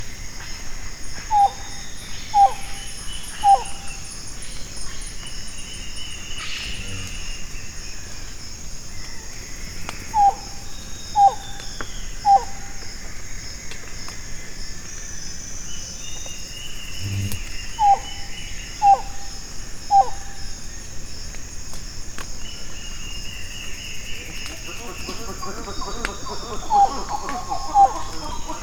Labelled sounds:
Amazonian Antpitta (Hylopezus berlepschi)
- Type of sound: song
- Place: CICRA, Madre de Dios, PE, Bolivia
- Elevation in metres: 350
- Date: 2006-09-13 06:30
- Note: track T1103. Habitat: 60% bamboo. Weather: Overcast. Perch height: 1m. Distance to observer: 15m. Id-ed by: Voice. Sex of main vocalizer: ?. Number vocalizing: 1